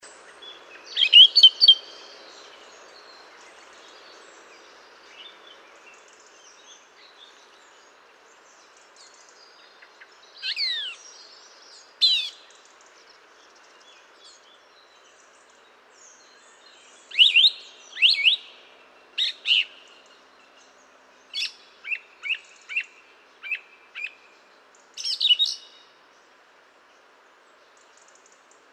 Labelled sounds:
Song Thrush (Turdus philomelos)
- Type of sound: song
- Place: El Baix Llobregat (near Abrera), Barcelona, Catalunya, Spain
- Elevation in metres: 90
- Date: 2018-12-05 17:45
- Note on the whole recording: Riparian forest. In the background, some poultry calls coming from a close farm